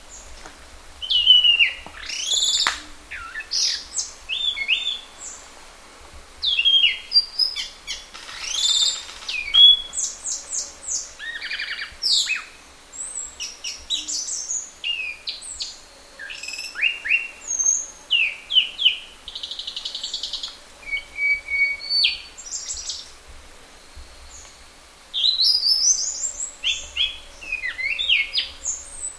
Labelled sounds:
Sulawesi Thrush (Cataponera turdoides)